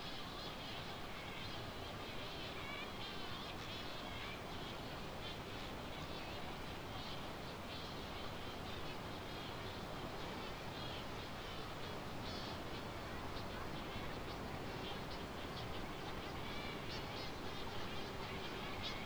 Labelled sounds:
Cory's Shearwater (Calonectris borealis)